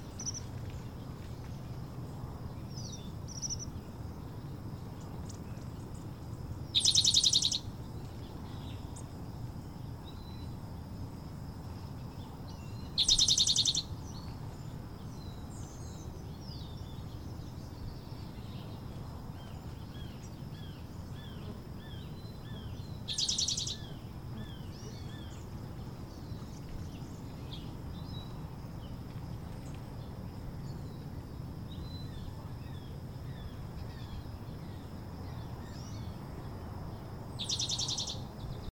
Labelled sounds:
Spotted Towhee (Pipilo maculatus)
- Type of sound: song